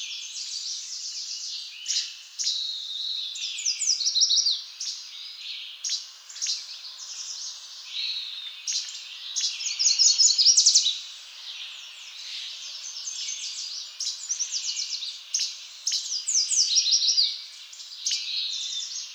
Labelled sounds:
Least Flycatcher (Empidonax minimus)